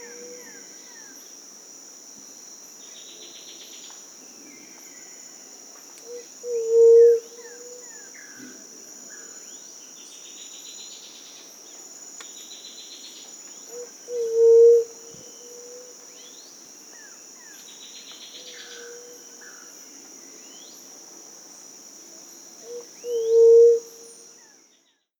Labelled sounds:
White-tipped Dove (Leptotila verreauxi)
- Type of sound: song